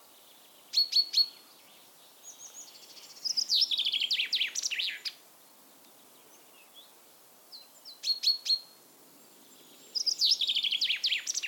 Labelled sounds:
Common Chaffinch (Fringilla coelebs)
- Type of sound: call, song
- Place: Sala, Västmanlands län, Sweden
- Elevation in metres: 80
- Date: 2017-04-20 06:30
- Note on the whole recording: Unedited record (amplification + High pass filter 250 -12dB) ME66 + Tascam DR05